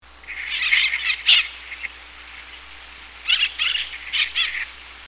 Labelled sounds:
White-eyed Parakeet (Psittacara leucophthalmus)
- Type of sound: call
- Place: Paiva Lake, Mariana MG, Brazil
- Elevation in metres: 730
- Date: 2008-01-19 9:03
- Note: Flying